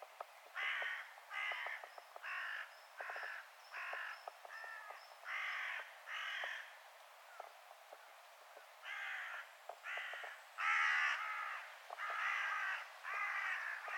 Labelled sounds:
Carrion Crow (Corvus corone)
- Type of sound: flight call